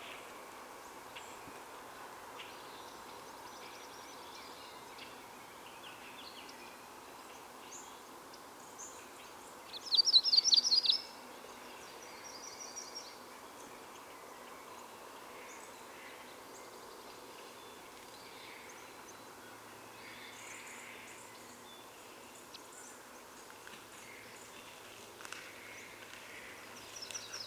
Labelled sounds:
Myrtle Warbler (Setophaga coronata)